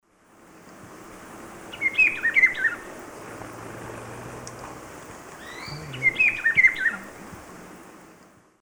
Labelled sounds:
Rufous-browed Peppershrike (Cyclarhis gujanensis)
- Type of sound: song
- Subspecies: contrerasi
- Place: Zamora-Chinchipe: S of Palanda, Ecuador
- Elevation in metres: 1200